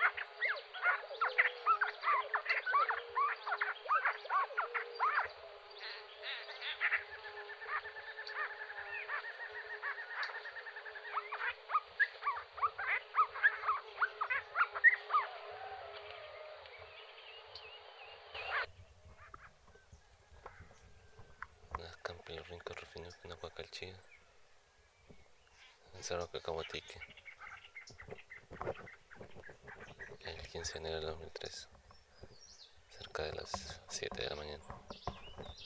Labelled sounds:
Rufous-backed Wren (Campylorhynchus capistratus)